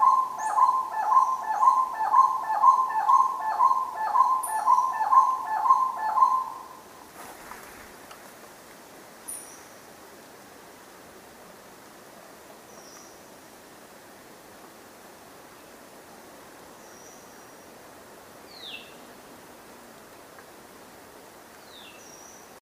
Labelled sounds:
Spot-winged Wood Quail (Odontophorus capueira)
- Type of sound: song